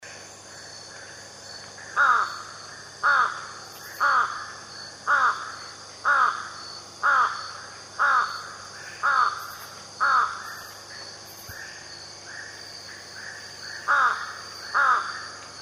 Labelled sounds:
Slender-billed Crow (Corvus enca)
- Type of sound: call
- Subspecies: compilator
- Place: Kinabatangan Jungle Camp, Lower Kinabatangan River, Sabah, Borneo, Malaysia
- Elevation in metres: 20
- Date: 2008-06-18